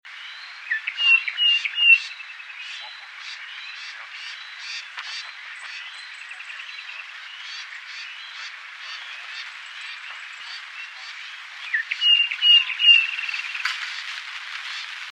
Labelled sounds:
Madagascar Swamp Warbler (Acrocephalus newtoni)
- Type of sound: Call
- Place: Roadside pools S of Ifaty, Toliara Prov., Madagascar
- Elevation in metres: 50
- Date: 2010-11-05 8:47